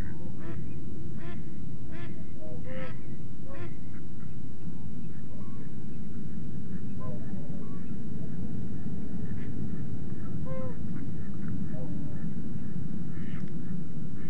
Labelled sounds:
Mallard (Anas platyrhynchos)
- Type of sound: call